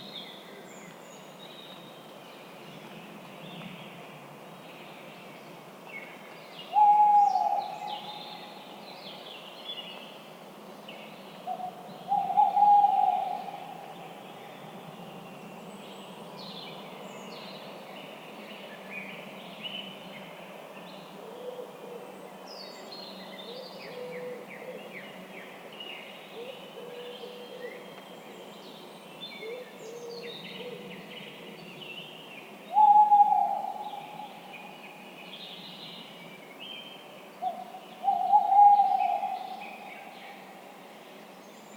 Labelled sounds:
Tawny Owl (Strix aluco)
- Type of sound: song